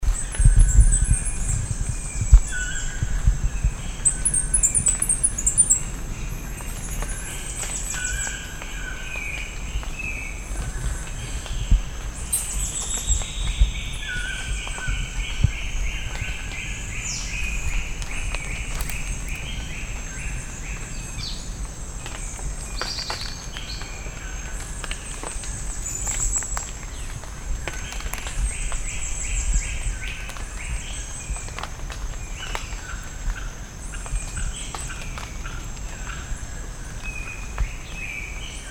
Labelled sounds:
Indigotykknebb (Cyanocompsa cyanoides)
- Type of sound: call
- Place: Amigos de Osa, Piro, Peninsula de Osa, Puntarenas, Costa Rica
- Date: 2009-06-28